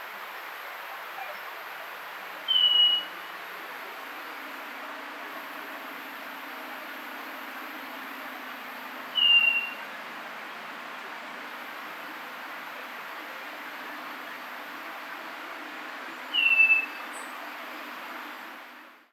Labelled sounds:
Southern Nightingale-Wren (Microcerculus marginatus)
- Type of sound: song